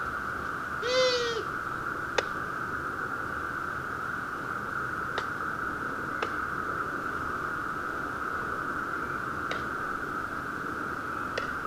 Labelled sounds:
Long-eared Owl (Asio otus)